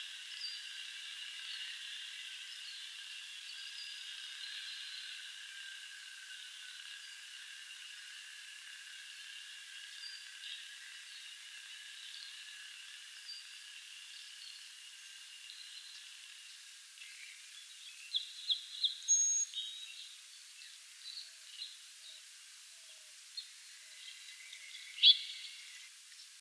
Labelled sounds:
Song Sparrow (Melospiza melodia)
- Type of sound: song